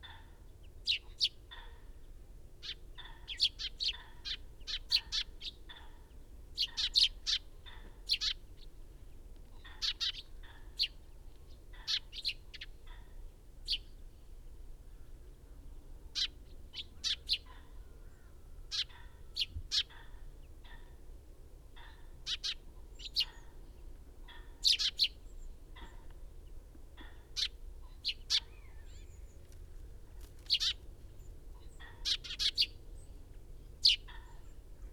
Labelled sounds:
Eurasian Tree Sparrow (Passer montanus)
- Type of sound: call